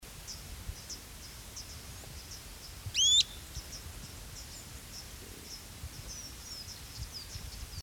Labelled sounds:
Rock Earthcreeper (Ochetorhynchus andaecola)
- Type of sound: call
- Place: Salta: Finca El Candado, Argentina
- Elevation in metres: 3000
- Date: 2012-11-11 12:30
- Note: Bushy canyon